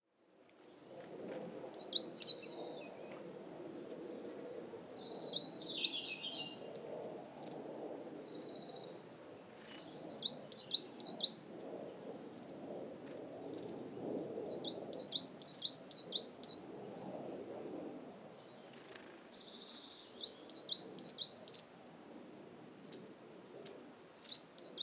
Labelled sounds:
Coal Tit (Periparus ater)
- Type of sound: song
- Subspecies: ater
- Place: Saint-Vallier-de-Thiey, Alpes-Maritimes, Provence-Alpes-Côte d'Azur, France
- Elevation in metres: 1100
- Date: 2015-05-09 14:30